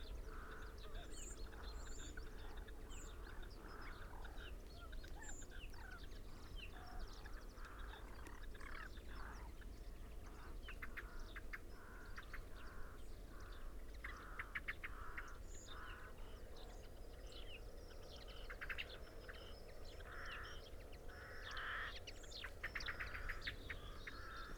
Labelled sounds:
Rook (Corvus frugilegus)